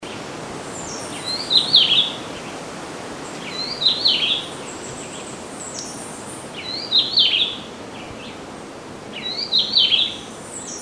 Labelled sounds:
Puerto Rican Vireo (Vireo latimeri)
- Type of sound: song
- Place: Cambelache Forest, Puerto Rico
- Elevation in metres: 25
- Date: 2009-03-29 11:05
- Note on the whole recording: Natural song from bird in dense understory of semi-humid forest